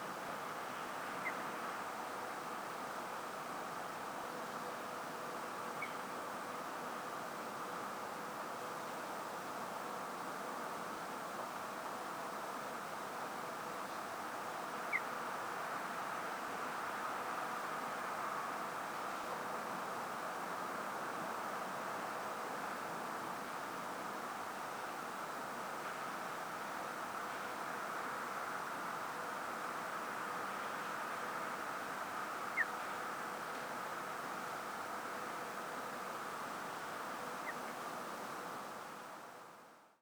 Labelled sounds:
Striated Heron (Butorides striata)